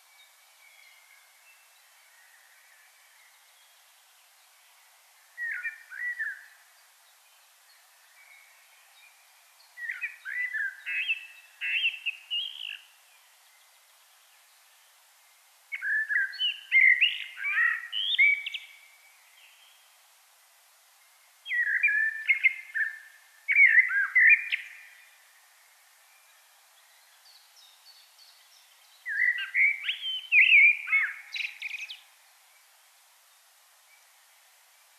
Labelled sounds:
Common Blackbird (Turdus merula)
- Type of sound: song